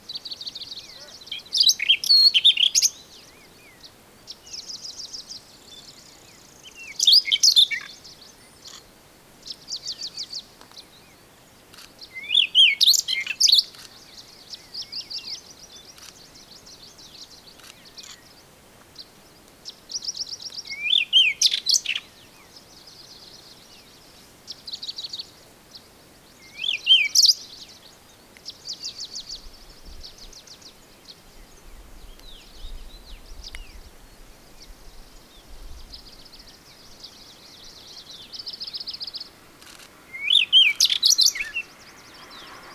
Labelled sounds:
Siberian Rubythroat (Calliope calliope)
- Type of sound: song